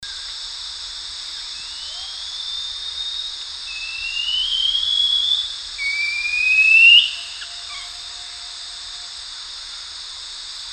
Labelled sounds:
Long-tailed Woodcreeper (Deconychura longicauda)
- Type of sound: song
- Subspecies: longicauda
- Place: Fredberg proper approach trail, Sipaliwini, Suriname
- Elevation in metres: 130
- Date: 2019-07-28 18:01
- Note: Same individual as in XC519471. Between both recrodings play back used and bird responded by coming nearer. Calls before/after sound similar to my ears